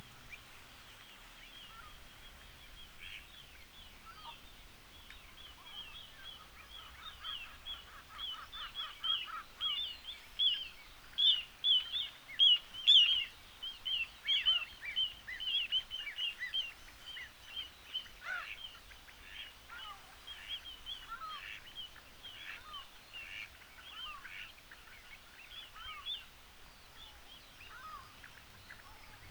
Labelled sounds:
Little Ringed Plover (Charadrius dubius)
- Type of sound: call
- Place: Steart Marshes, Somerset, England, United Kingdom
- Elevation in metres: 10
- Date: 2021-04-02 13:26
- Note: A group of Little Ringed Plovers flying over a muddy marshland. Recorded with Olympus LS-12 and wind cover. A fair amount of editing done to reduce light wind noise and a distant engine